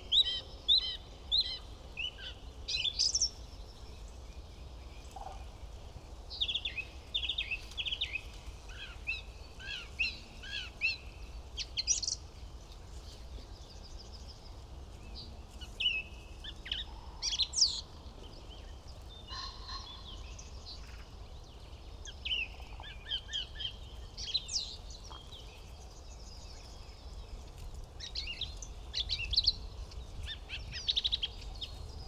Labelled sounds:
Song Thrush (Turdus philomelos)
- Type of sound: song